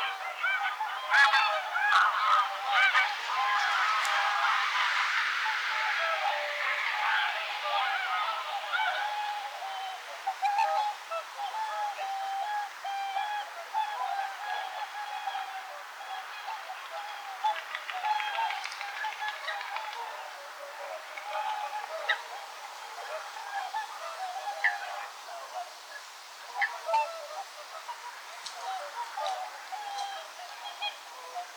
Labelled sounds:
Whooper Swan (Cygnus cygnus)